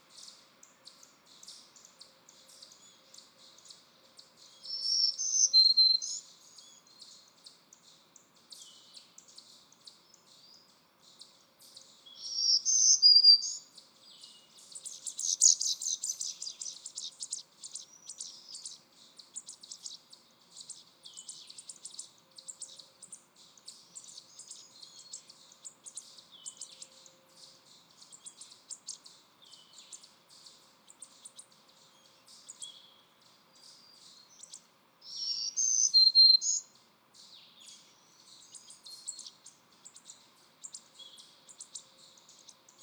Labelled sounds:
Black-throated Green Warbler (Setophaga virens)
- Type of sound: song